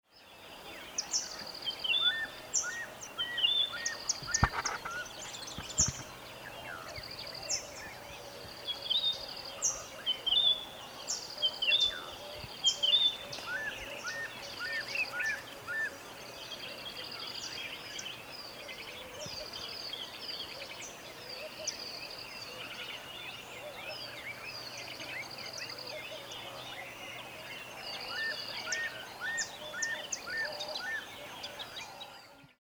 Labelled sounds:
Common Scimitarbill (Rhinopomastus cyanomelas)
- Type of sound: song
- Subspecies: schalowi
- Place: Gembe Hills, Kenya
- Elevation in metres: 1300
- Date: 2017-11-28 10:00